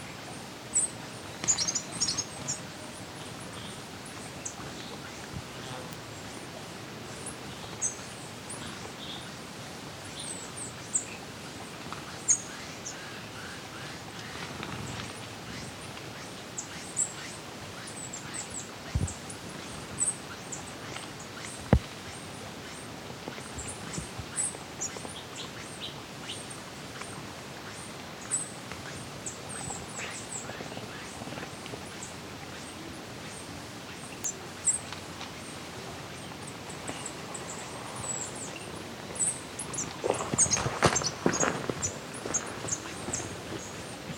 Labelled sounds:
Blue-and-black Tanager (Tangara vassorii)
- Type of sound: call
- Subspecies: vassorii
- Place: Carchi: Loma Laurel, Ecuador
- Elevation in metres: 2350
- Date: 1997-08-13